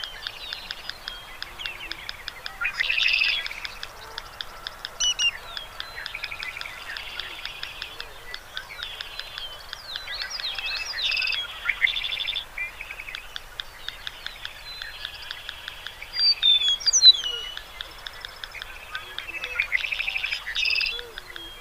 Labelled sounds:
Yellow Rail (Coturnicops noveboracensis)
- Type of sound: song